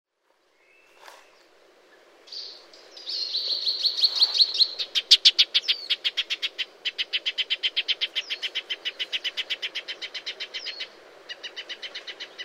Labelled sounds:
Shining Sunbird (Cinnyris habessinicus)
- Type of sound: alarm call, call
- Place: Wadi Darbat, Dhofar, Oman
- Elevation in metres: 280
- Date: 2014-01-04 10:38